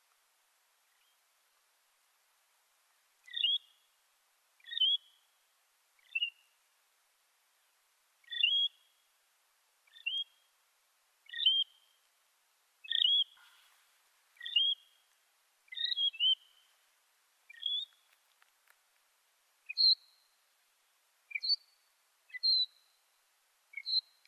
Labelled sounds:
Loggerhead Shrike (Lanius ludovicianus)
- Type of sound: song